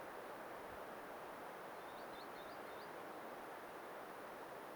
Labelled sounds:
Green Sandpiper (Tringa ochropus)
- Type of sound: nocturnal flight call
- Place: Merville-Franceville-Plage, Calvados, Normandie, France
- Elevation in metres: 10
- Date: 2020-04-07 21:20